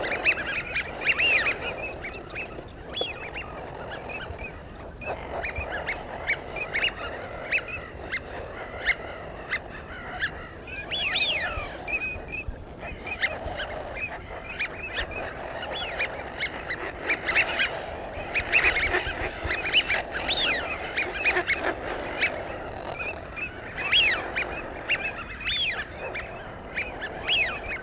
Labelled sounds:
Eurasian Wigeon (Mareca penelope)